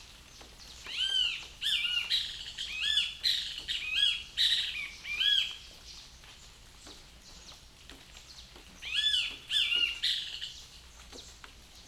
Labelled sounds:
Great Kiskadee (Pitangus sulphuratus)
- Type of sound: song